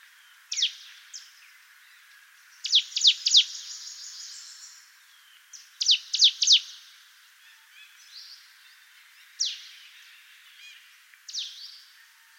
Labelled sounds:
Rufescent Prinia (Prinia rufescens)
- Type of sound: song
- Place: Entrance Road, Sakaerat Environmental Research Station, Thailand
- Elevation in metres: 360
- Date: 2015-02-26 10:00